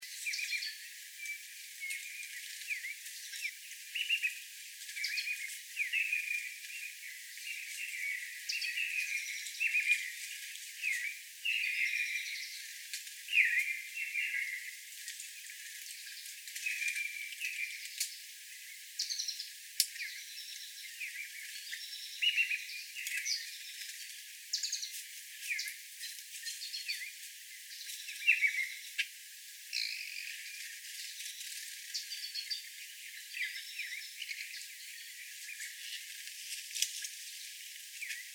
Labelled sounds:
Red-faced Mousebird (Urocolius indicus)
- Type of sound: call
- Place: Hoedspruit, South Africa
- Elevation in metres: 550
- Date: 2019-07-01 08:00